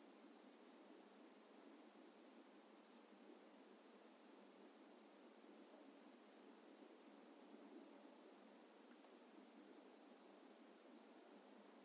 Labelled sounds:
Common Blackbird (Turdus merula)
- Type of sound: call